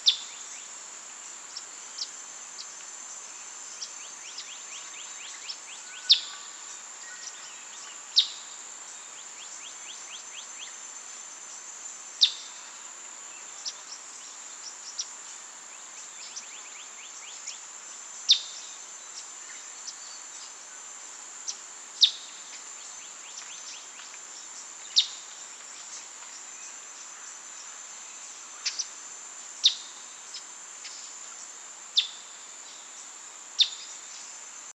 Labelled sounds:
Black-headed Bulbul (Brachypodius melanocephalos)
- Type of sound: call